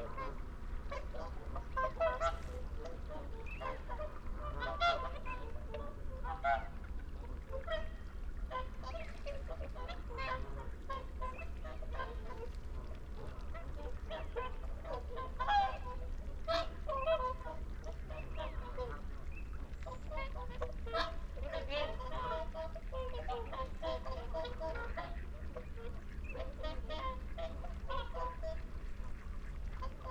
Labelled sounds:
Whooper Swan (Cygnus cygnus)